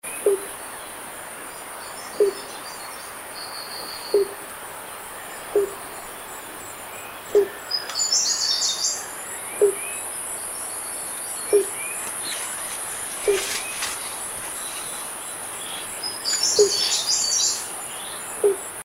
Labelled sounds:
Short-legged Ground Roller (Brachypteracias leptosomus)
- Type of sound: song
- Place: Chez Arol, Masoala NP, Madagascar
- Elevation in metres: 200
- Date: 2013-12-08 11:00